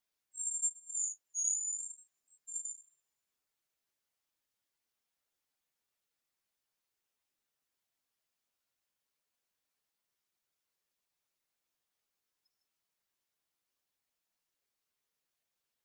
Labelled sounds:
Hazel Grouse (Tetrastes bonasia)
- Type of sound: song full